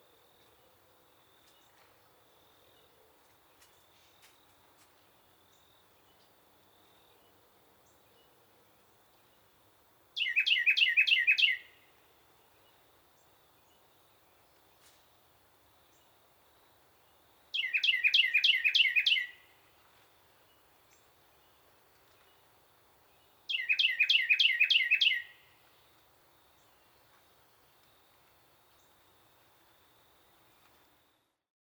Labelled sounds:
Carolina Wren (Thryothorus ludovicianus)
- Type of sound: call